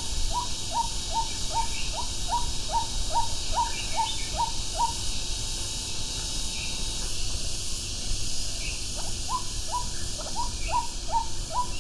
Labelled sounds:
White-breasted Waterhen (Amaurornis phoenicurus)
- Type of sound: song